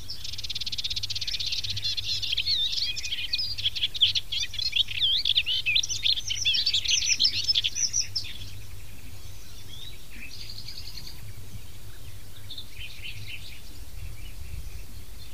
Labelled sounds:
Melodious Warbler (Hippolais polyglotta)
- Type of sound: song